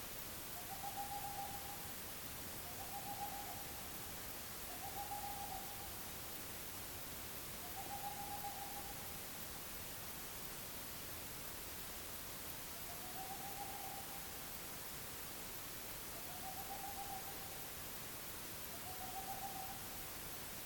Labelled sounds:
Boreal Owl (Aegolius funereus)
- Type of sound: song